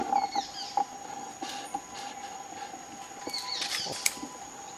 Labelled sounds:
Long-winged Antwren (Myrmotherula longipennis)
- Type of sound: call
- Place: Trilha da castanheira - FLONA de Carajás, Brazil
- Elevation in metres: 700
- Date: 2023-09-10 8:34